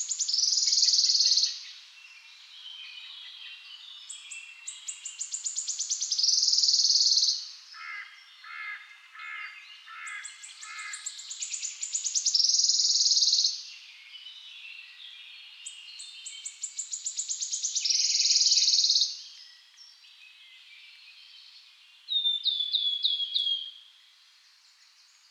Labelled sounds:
Wood Warbler (Phylloscopus sibilatrix)
- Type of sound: song